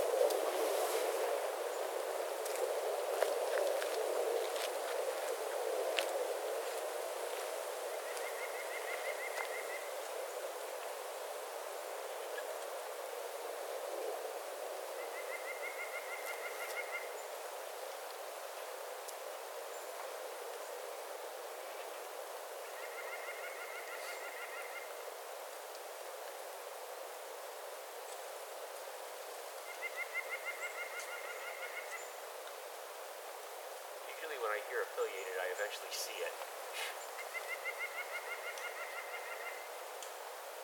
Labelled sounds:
Pileated Woodpecker (Dryocopus pileatus)